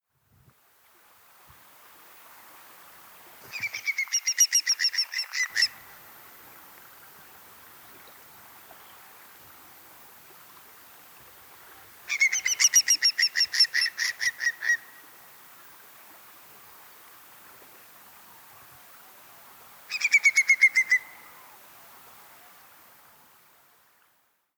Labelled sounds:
Eurasian Whimbrel (Numenius phaeopus)
- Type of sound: call
- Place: Iwik, Mauritania
- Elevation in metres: 0
- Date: 2017-01-21 20:45
- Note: Bird at the beach at night